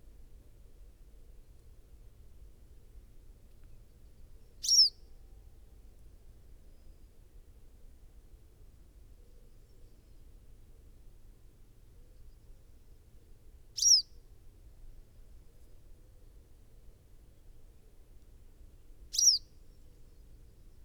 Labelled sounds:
Western Yellow Wagtail (Motacilla flava)
- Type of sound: call